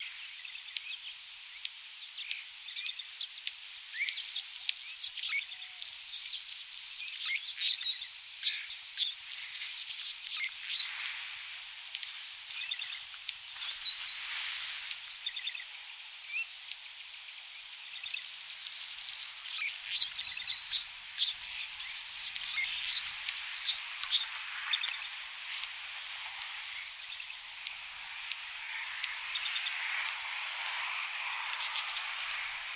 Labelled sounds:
Anna's Hummingbird (Calypte anna)
- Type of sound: call, song
- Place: Anza-Borrego desert, CA, United States
- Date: 2007-02-20 07:00
- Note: ID certainty 100%. (Archiv. tape 500 side A track 450 seq. A)